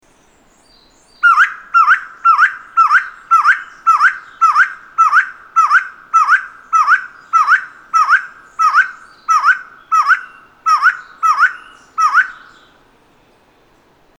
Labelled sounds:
Spotted Wood Quail (Odontophorus guttatus)
- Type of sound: song
- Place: Parque Nacional Tapanti, La Esperanza entrance, Cartago, Costa Rica
- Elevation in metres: 2600
- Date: 2011-02-09 06:30
- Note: natural vocalization; song from a single bird